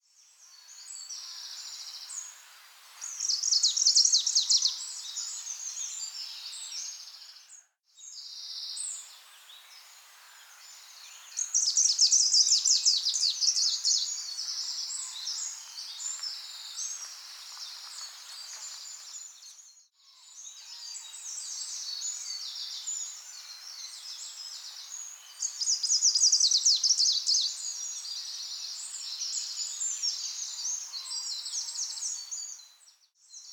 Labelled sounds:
Greenish Warbler (Phylloscopus trochiloides)
- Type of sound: song
- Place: Schiermonnikoog, Schiermonnikoog, Friesland, Netherlands
- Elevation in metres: 10
- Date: 2014-06-09 06:00
- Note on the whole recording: This morning, the bird was more vocal than on June 8th (see XC216105) and more on the foreground. I shortened the interval between most vocalisations to remove a singing Wren in the foreground. The natural interval between the vocalisations was 20-40 seconds. The interval between the last two stophes (after 0:47) is not edited. Recording modified: high pass filtering, noise removal. Same recording session as XC216109, same bird as XC216105 and XC216110